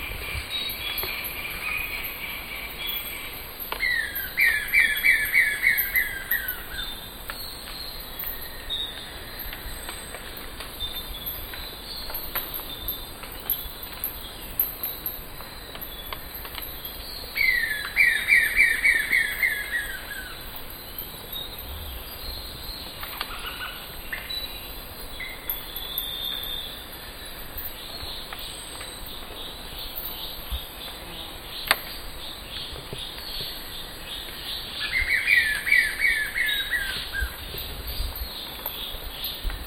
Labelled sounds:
Amazonian Barred Woodcreeper (Dendrocolaptes certhia)
- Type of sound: song
- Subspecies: retentus
- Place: Bagre, State of Pará, Brazil
- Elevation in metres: 20
- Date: 2015-06-25 06:00
- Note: Early morning variation. Disturbed terra firme forest